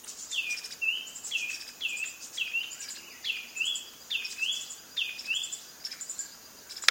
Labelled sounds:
Greenish Schiffornis (Schiffornis virescens)
- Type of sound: song
- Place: Guarulhos, São Paulo, Brazil
- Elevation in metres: 800
- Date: 2013-03-06 15:30